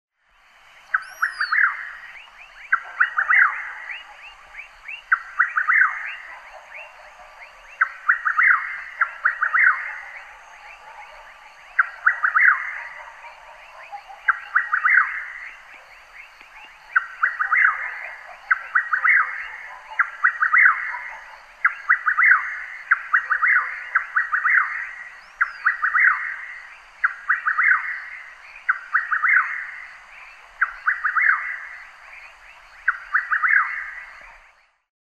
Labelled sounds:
Rufous Nightjar (Antrostomus rufus)
- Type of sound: song
- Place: Guataparo area, Carabobo 500 -, Venezuela
- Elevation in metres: 800
- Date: 1995-05-13 19:15